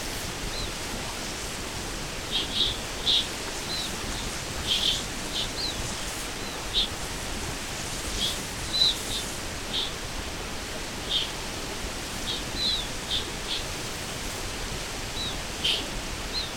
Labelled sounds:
Torrent Duck (Merganetta armata)
- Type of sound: call